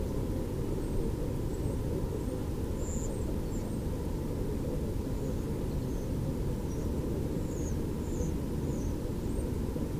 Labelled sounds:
Common Starling (Sturnus vulgaris)
- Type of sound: call
- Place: Roosendaal, Roosendaal, Noord-Brabant, Netherlands
- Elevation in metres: 10
- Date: 2020-09-12 09:07